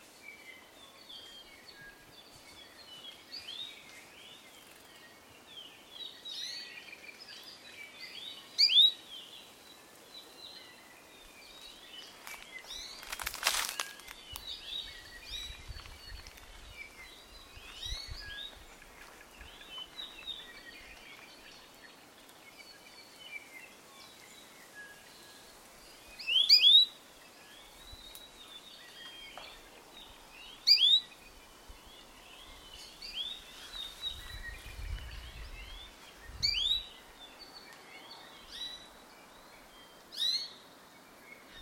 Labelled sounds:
Hawaii Creeper (Loxops mana)
- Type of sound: call